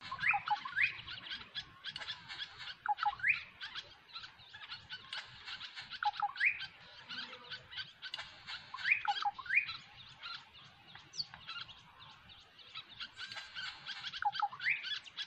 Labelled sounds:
Slate-colored Boubou (Laniarius funebris)
- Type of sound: duet
- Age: adult
- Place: Mandegee farm, oloitoktok, Kenya
- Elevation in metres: 1500
- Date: 2020-11-08 10:43
- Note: a dark-capped bulbul heard in the recording